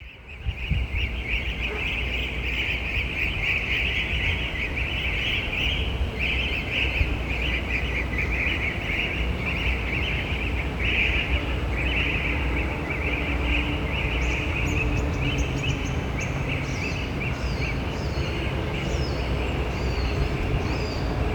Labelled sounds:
Blue-throated Bee-eater (Merops viridis)
- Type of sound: flight call
- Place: Singapore
- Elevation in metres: 40
- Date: 2023-08-05 19:00
- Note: Group of 35 birds at the roosting sire